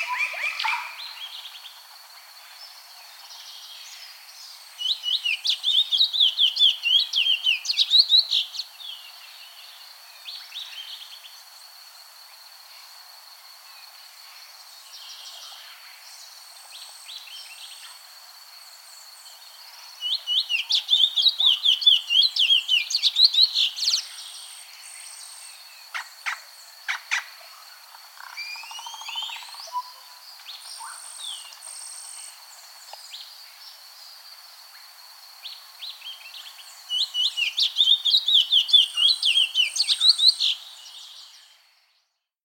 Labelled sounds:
Chestnut-bellied Seed Finch (Sporophila angolensis)
- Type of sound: song